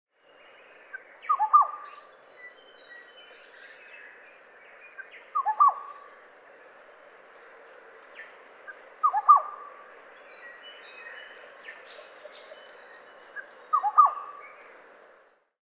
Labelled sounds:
Black-headed Oriole (Oriolus larvatus)
- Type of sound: song
- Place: Mbulo forest, North-western province, Zambia
- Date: 2019-09-27 06:00